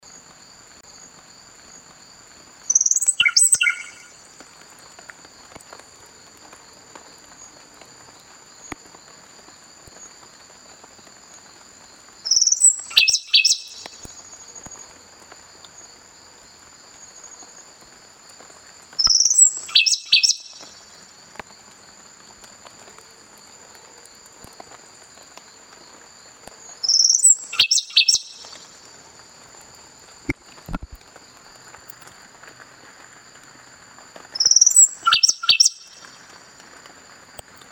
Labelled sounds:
Bay Wren (Cantorchilus nigricapillus)
- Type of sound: song
- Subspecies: nigricapillus
- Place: Buenaventura NR, El Oro, Ecuador
- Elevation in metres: 500
- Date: 2019-01-16 17:30